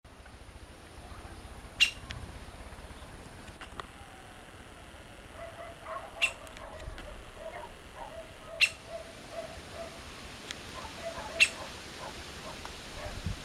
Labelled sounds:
Great Spotted Woodpecker (Dendrocopos major)
- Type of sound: call
- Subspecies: major
- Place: Toky, Pidvolochys'kyi district, Ternopil's'ka oblast, Ukraine
- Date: 2013-07-26